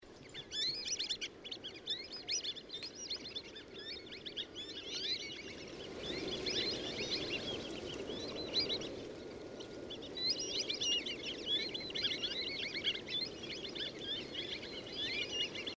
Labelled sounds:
Black-bellied Whistling Duck (Dendrocygna autumnalis)
- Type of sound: flight call
- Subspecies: autumnalis
- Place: Bright Hall, Saint Lucy, Barbados
- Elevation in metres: 40
- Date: 2019-08-25 12:00
- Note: a group flying over